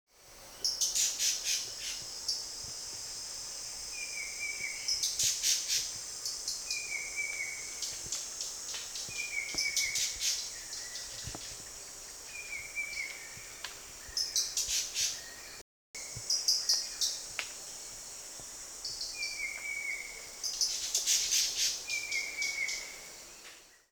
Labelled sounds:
Tickell's Blue Flycatcher (Cyornis tickelliae)
- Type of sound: song
- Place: Porora, India
- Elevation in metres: 50
- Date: 2023-04-24 16:47
- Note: Banded bay cuckoo can be heard